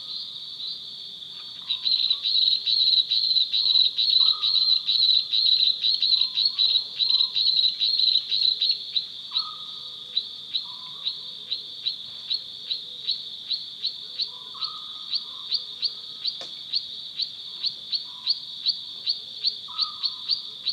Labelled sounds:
Three-banded Plover (Charadrius tricollaris)
- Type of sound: call